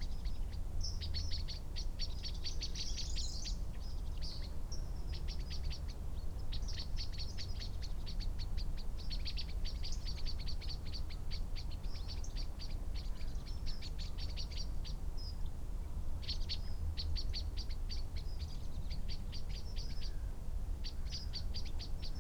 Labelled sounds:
Corn Bunting (Emberiza calandra)